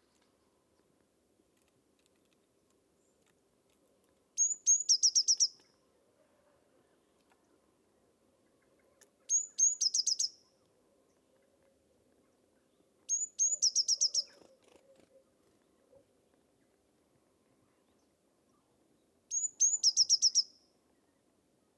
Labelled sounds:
Eurasian Blue Tit (Cyanistes caeruleus)
- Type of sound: song